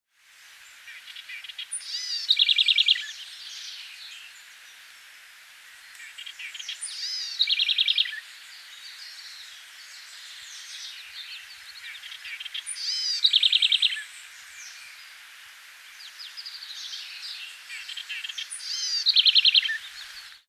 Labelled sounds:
House Wren (Troglodytes aedon)
- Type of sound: song
- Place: San Marcos area, Cajamarca, Peru
- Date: 2008-01-10 07:00
- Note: ID certainty 100%. (Archiv. tape 528 side A track 58 seq. A)